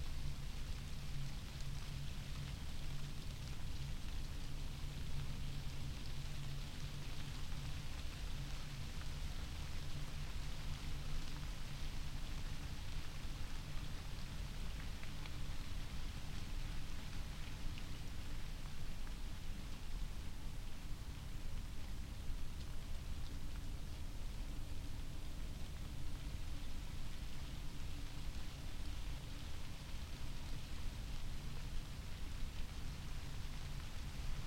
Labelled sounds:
Tawny Owl (Strix aluco)
- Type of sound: call